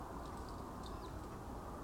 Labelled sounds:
Eurasian Skylark (Alauda arvensis)
- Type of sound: nocturnal flight call
- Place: Looze, Yonne, Bourgogne-Franche-Comté, France
- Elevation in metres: 130
- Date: 2020-10-31 04:39
- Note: Mig nocturne